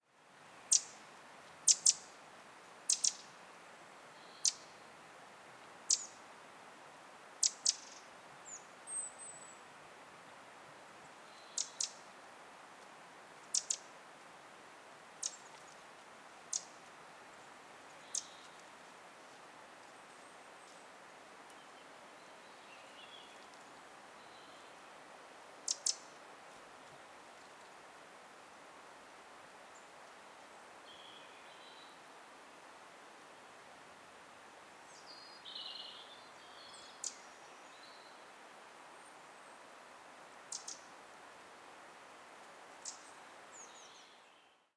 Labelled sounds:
Eurasian Wren (Troglodytes troglodytes)
- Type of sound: call
- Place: Mercantour National Park (near Breil-sur-Roya), Alpes-Maritimes, Provence-Alpes-Côte d'Azur, France
- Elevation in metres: 800
- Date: 2015-04-05 08:00